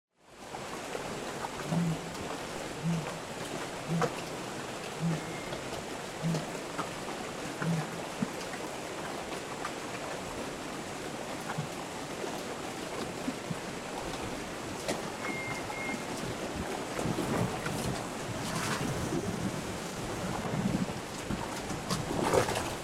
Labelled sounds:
Victoria Crowned Pigeon (Goura victoria)
- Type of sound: call
- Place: Near Idam village, West Sepik Province, Papua New Guinea
- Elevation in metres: 100
- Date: 2017-12-09 15:00
- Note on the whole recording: Deep notes best heard through headphones. Some noise reduction